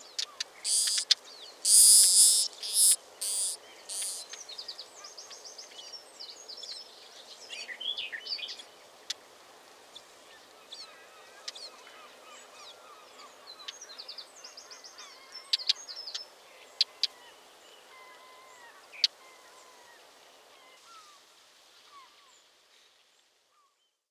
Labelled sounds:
Northern Wheatear (Oenanthe oenanthe)